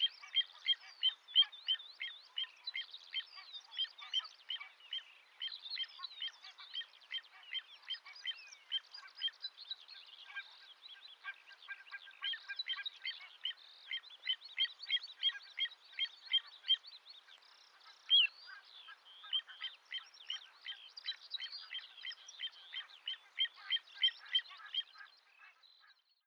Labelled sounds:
Little Ringed Plover (Charadrius dubius)
- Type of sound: song